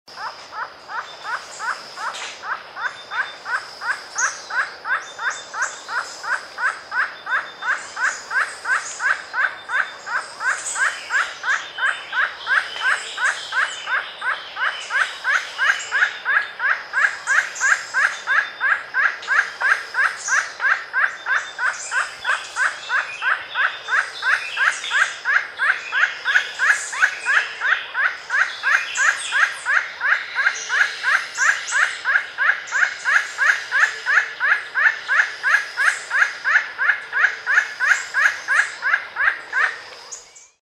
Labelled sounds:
Groove-billed Toucanet (Aulacorhynchus sulcatus)
- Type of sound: song
- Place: Rancho Grande area, Aragua, Venezuela
- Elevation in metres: 1200
- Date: 1993-03-19
- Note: ID certainty 100%. (Archiv. tape 3 side B track 12 seq. A)